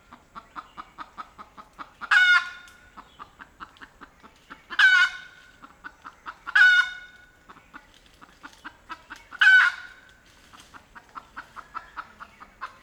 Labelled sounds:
Red Junglefowl (Gallus gallus)
- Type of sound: call